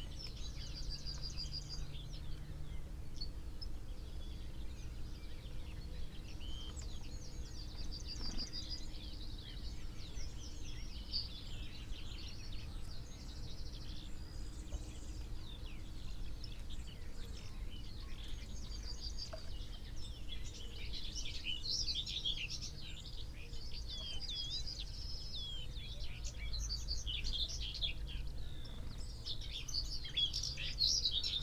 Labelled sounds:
Common Whitethroat (Curruca communis)
- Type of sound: song